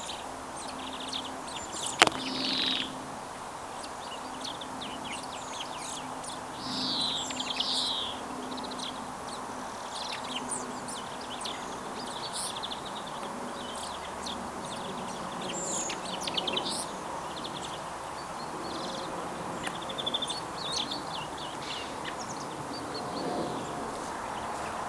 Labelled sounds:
Common Chaffinch (Fringilla coelebs)